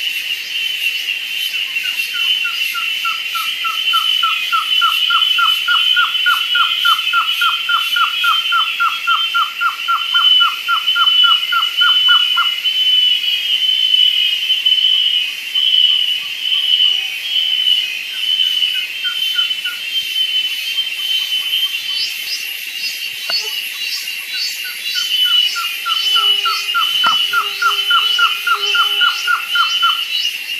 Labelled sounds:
Surucua Trogon (Trogon surrucura)
- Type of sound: song
- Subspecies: surrucura
- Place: Taquaral de Goiás, Taquaral de Goiás, Goiás, Brazil
- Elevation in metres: 750
- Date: 2021-10-21 7:35